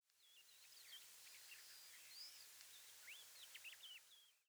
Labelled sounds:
Common Swift (Apus apus)
- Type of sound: nocturnal flight call
- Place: Sukaity, Karmana tumani, Navoiy viloyati, Uzbekistan
- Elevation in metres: 320
- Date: 2021-05-21 04:15